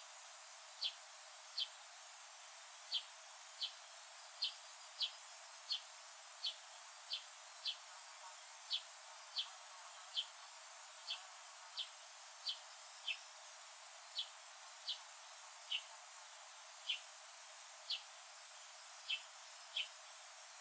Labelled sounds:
Eurasian Tree Sparrow (Passer montanus)